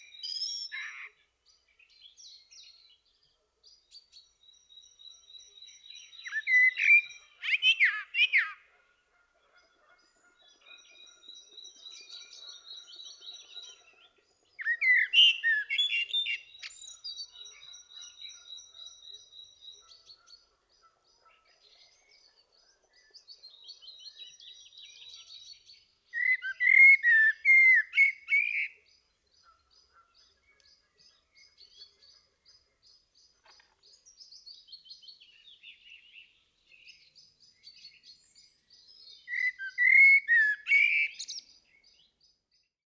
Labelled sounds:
Common Blackbird (Turdus merula)
- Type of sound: song